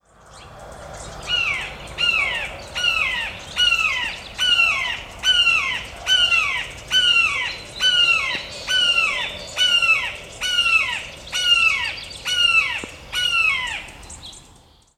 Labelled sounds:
Red-shouldered Hawk (Buteo lineatus)
- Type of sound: call
- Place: Parque Ecológico Cañon de Doña Petra, Ensenada, Baja California, Mexico
- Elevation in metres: 50
- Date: 2016-03-26 08:30